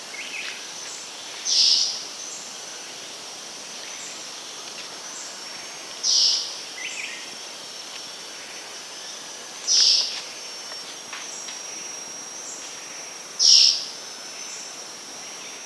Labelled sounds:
White-crowned Forktail (Enicurus leschenaulti)
- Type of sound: call
- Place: Khao Yai National Park, Trail 6, Thailand
- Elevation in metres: 750
- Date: 1984-05-13 12:40
- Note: One along forest stream below Mo Singto trail